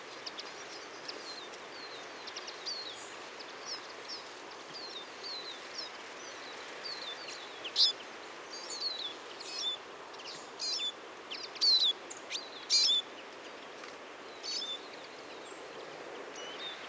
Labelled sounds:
Eurasian Siskin (Spinus spinus)
- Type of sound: flight call, migrating bird
- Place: Lège-Cap-Ferret, Gironde, Nouvelle-Aquitaine, France
- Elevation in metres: 10
- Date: 2019-10-27 08:00